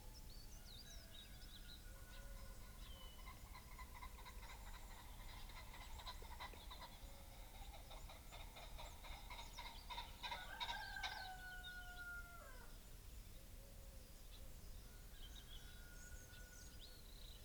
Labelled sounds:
Common Pheasant (Phasianus colchicus)
- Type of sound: call, flight call
- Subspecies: colchicus
- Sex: male
- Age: adult
- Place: Ryedale District, (near Helperthorpe), North Yorkshire, England, United Kingdom
- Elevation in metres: 80
- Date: 2021-01-31 07:31
- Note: Pheasant call ... dpa 4060s to twigs to Zoom H5 ... not edited ... background noise